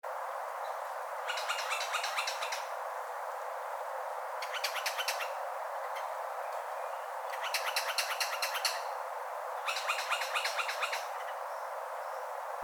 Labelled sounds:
White-backed Woodpecker (Dendrocopos leucotos)
- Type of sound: call
- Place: Cheboksary, gorod Cheboksary, Республика Чувашская - Чувашия, Russian Federation
- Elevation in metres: 190
- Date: 2014-07-10 13:00